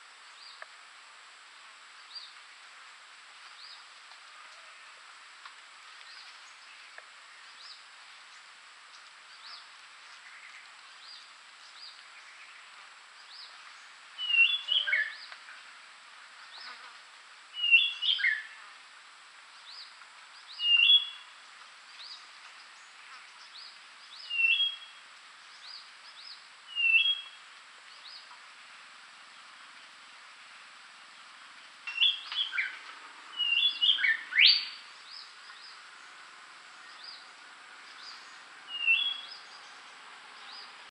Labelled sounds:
Mangrove Whistler (Pachycephala cinerea)